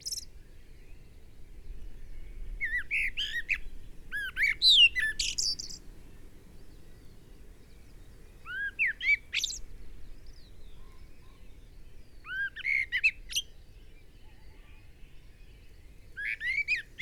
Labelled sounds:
Common Blackbird (Turdus merula)
- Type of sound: song
- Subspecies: merula
- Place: Ryedale District, (near Helperthorpe), North Yorkshire, England, United Kingdom
- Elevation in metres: 80
- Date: 2019-03-22 05:33